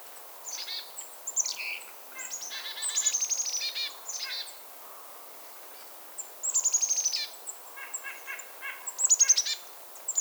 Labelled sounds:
Carolina Chickadee (Poecile carolinensis)
- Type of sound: call
- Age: adult
- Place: Stony Man Overlook, SNP, Page County, Virginia, United States
- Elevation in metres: 950
- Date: 2024-02-06 10:23